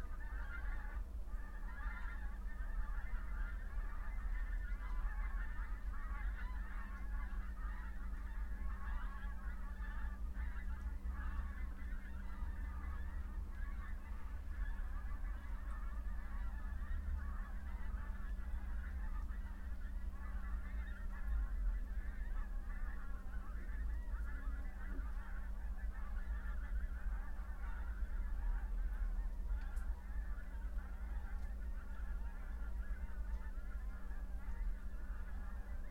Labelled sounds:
Pink-footed Goose (Anser brachyrhynchus)
- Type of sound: nocturnal flight call